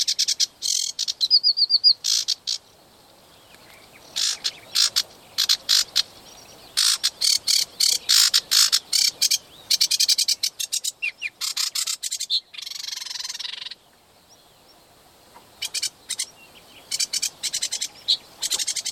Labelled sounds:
Sedge Warbler (Acrocephalus schoenobaenus)
- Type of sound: song